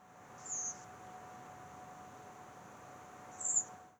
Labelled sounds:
Redwing (Turdus iliacus)
- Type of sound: flight call
- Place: Monument A Georges Brugmann (near Jette), Bruxelles, Belgium
- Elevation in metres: 40
- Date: 2018-10-18 22:07